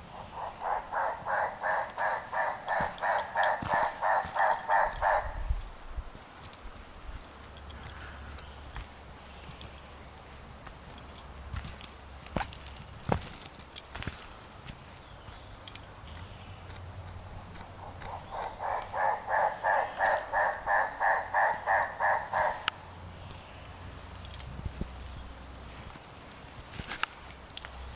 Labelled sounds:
Knysna Turaco (Tauraco corythaix)
- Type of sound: call